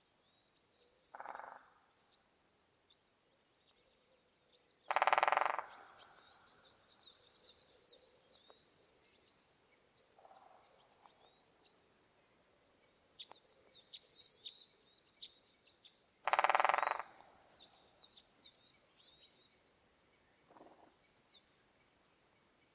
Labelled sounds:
Great Spotted Woodpecker (Dendrocopos major)
- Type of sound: drumming
- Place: Stolowe Mts. National Park (near Kudowa-Zdrój), Kłodzko County, Lower Silesian Voivodeship, Poland
- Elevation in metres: 750
- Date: 2015-03-19 07:30